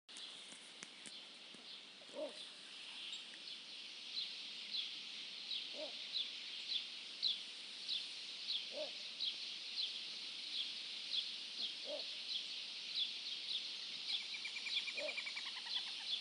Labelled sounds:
Little Bittern (Ixobrychus minutus)
- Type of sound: call
- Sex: male
- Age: adult
- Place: Yeşilhisar, Kayseri, Turkey
- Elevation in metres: 1100
- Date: 2021-06-12 05:00